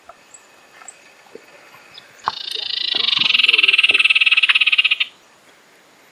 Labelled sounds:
White-rumped Tanager (Cypsnagra hirundinacea)
- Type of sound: call
- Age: adult
- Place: Alto Paraíso de Goiás, Alto Paraíso de Goiás, Goiás, Brazil
- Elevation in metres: 1200
- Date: 2021-06-22 7:13